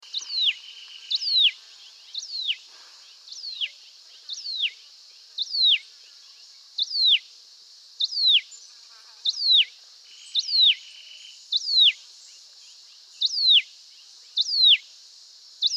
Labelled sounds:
Hutton's Vireo (Vireo huttoni)
- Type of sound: song
- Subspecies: stephensi
- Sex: male
- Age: adult
- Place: Cave Creek Canyon, Middle Fork, Chiricahua Mountains, Cochise County, Arizona, United States
- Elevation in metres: 1600
- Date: 2022-06-05 07:07
- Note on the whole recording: not seen except naked eye in flight; singing from both pine and oak trees on a slope above the creek; different from recorded earlier today; seems like an unusual song type; interval shortened at 0:51